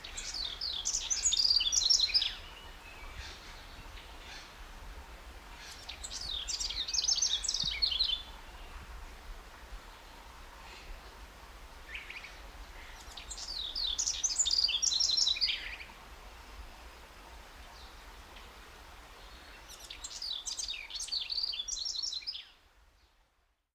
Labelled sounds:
House Wren (Troglodytes aedon)
- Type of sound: song